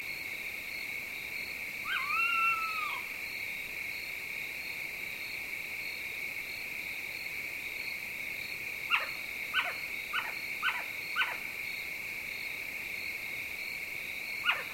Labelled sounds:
Western Screech Owl (Megascops kennicottii)
- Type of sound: alarm call
- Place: Angeles National Forest, Angeles Crest Highway mile 44.0, Los Angeles County, California, United States
- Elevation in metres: 1500
- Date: 2014-10-09 21:20
- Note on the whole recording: Initially heard calling naturally, but then I played a northern saw-whet owl recording and heard the sounds here in response. Habitat: north-facing slope with bigcone Douglas fir, canyon live oak, incense cedar, and California bay. Conditions: bright Moon two days past full, Temperature about 18 C, clear, calm. Equipment: Olympus LS-10 with a Sennheiser MKE-400 short shotgun microphone. Modifications to the file: cropped and amplified by 10 dB